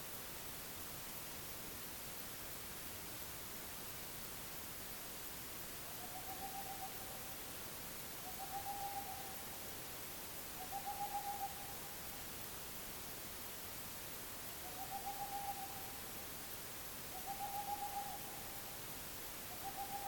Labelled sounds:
Boreal Owl (Aegolius funereus)
- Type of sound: song